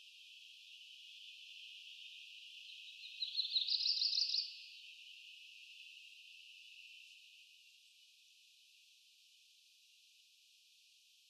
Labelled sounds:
Audubon's Warbler (Setophaga auduboni)
- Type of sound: song